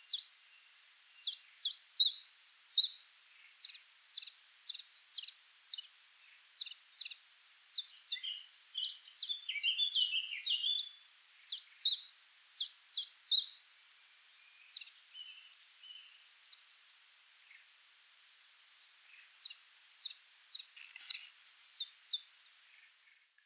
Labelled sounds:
Common Chiffchaff (Phylloscopus collybita)
- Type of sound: song